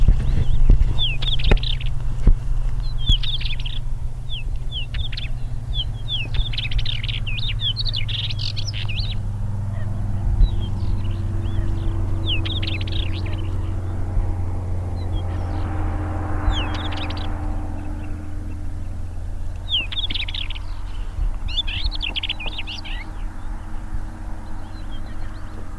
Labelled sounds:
Northern Wheatear (Oenanthe oenanthe)
- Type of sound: song
- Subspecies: seebohmi
- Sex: male
- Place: Ifrane Province, Fez-Meknès, Morocco
- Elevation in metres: 2100
- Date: 2018-04-04 09:30
- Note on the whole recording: adult male bird singing (incl. song flight)